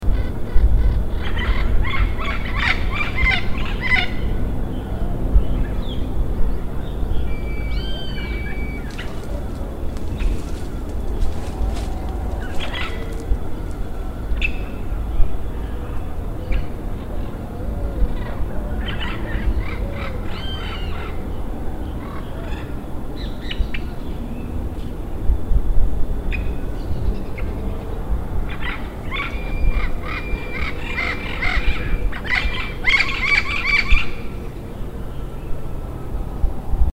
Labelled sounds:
Orange-winged Amazon (Amazona amazonica)
- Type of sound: call
- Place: Três Lagoas, Mato Grosso do Sul, Brazil
- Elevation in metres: 320
- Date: 2011-09-13 07:00